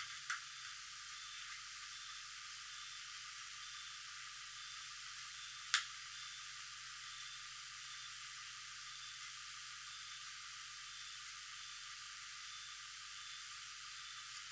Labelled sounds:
Gavrogo Bush-cricket (Rhacocleis crypta)
- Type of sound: calling song